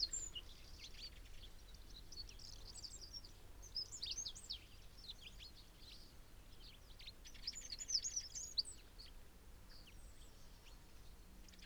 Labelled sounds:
Eurasian Wren (Troglodytes troglodytes)
- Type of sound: song